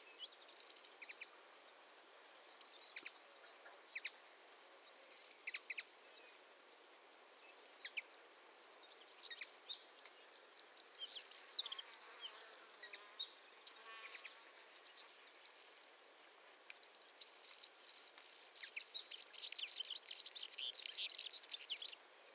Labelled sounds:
European Serin (Serinus serinus)
- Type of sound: song